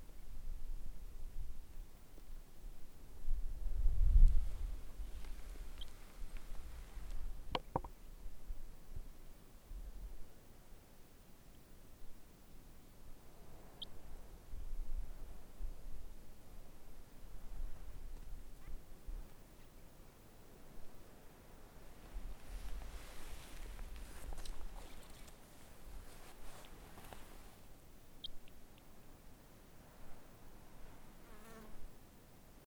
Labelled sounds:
Grey-bellied Shrike-Tyrant (Agriornis micropterus)
- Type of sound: call